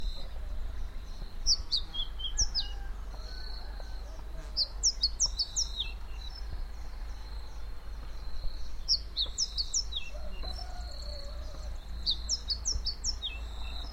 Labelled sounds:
Short-winged Cisticola (Cisticola brachypterus)
- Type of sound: song
- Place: Namizimu Forest Reserve, Mangochi District, Malawi
- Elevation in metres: 1051
- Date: 2011-02-16 05:30
- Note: Shrubby field. Singing from treetop